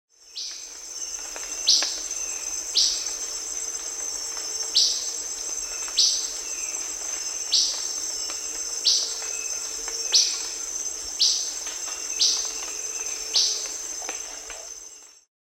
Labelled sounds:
Acadian Flycatcher (Empidonax virescens)
- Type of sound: call
- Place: Esmeraldas: La Pampa near Cayapas-Mataje Ecological Reserve, Ecuador
- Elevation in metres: 5
- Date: 1999-12-15